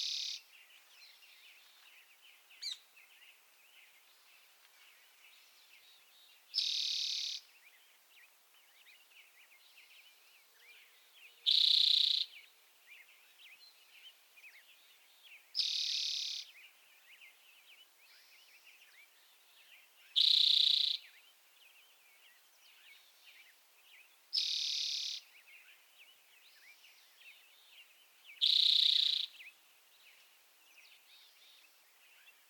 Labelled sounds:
Spotted Towhee (Pipilo maculatus)
- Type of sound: song